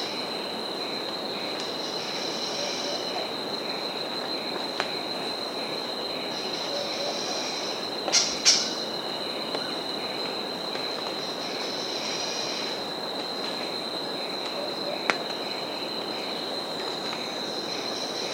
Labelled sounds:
Lineated Foliage-gleaner (Syndactyla subalaris)